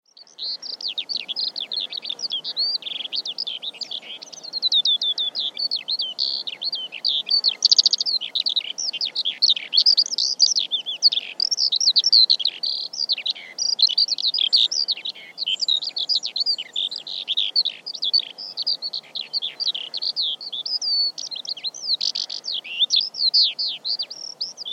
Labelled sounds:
Eurasian Skylark (Alauda arvensis)
- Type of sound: song
- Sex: male
- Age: adult
- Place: O Rodicio, Maceda, Ourense, Galicia, Spain
- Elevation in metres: 950
- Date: 2023-04-04 17:30
- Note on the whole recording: Windmills background sound